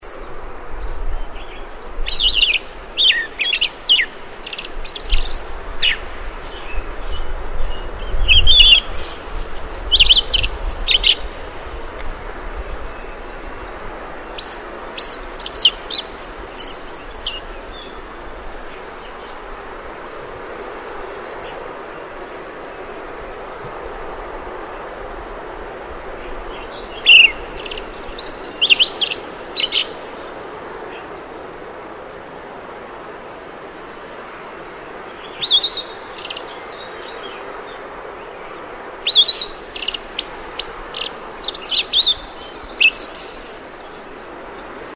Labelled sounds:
Yellow-legged Thrush (Turdus flavipes)
- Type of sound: song
- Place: Itatiaia National Park - Agulhas Negras road, Brazil
- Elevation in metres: 1750
- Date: 1998-12-10 09:27